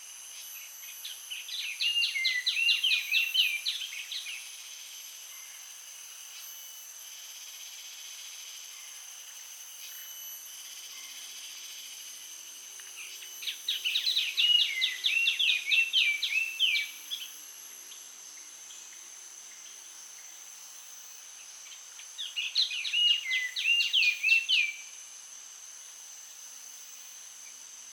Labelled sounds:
Sooty-capped Babbler (Malacopteron affine)
- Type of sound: song